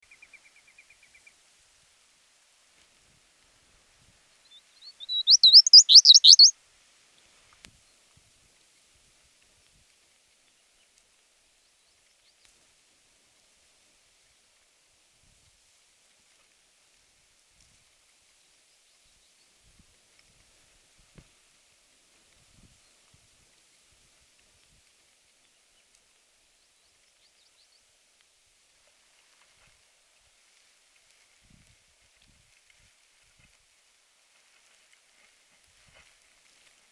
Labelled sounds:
Smith's Longspur (Calcarius pictus)
- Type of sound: song
- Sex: male
- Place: Denali Highway MP17-71 (nr Maclaran River), Matanuska-Susitna, Alaska, United States
- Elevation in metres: 950
- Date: 2015-06-09 08:39